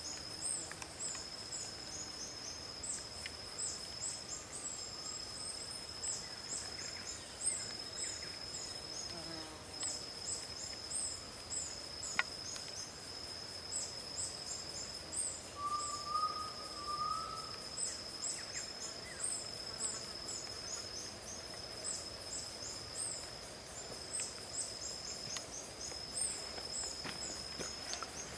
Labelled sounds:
Reddish Hermit (Phaethornis ruber)
- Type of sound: song